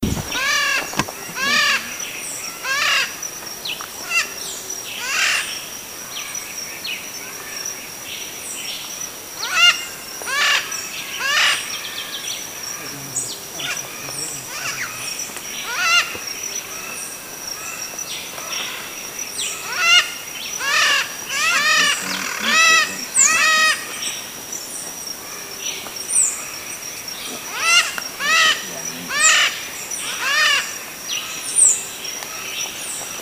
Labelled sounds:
Black-billed Amazon (Amazona agilis)
- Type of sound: call
- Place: Ecclesdown, Portland, Jamaica
- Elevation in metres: 220
- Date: 2010-04-12 07:11